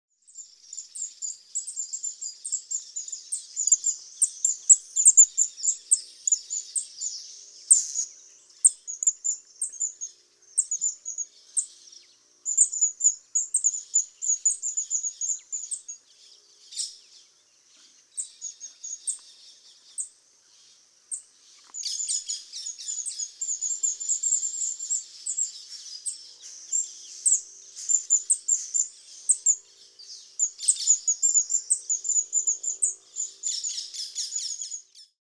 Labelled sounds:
African Pygmy Kingfisher (Ispidina picta)
- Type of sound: call
- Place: Kombo East, West Coast Region, Gambia
- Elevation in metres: 20
- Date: 2018-06-26 08:00